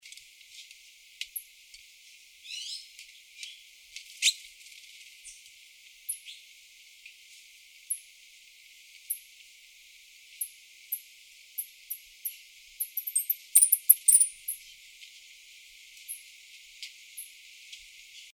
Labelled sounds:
Turquoise Tanager (Tangara mexicana)
- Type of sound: call
- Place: Manicoré, Amazonas, Brazil
- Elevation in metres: 60
- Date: 2012-10-24 07:30